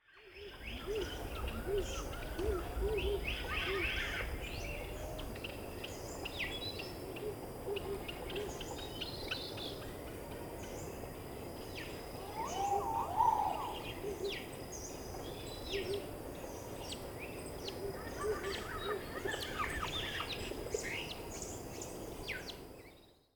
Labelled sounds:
Thick-billed Green Pigeon (Treron curvirostra)
- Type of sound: call, song
- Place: Thikhong Substation, Thung Yai Naresuan Wildlife Sanctuary, Thailand
- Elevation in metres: 800
- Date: 2017-12-09 07:30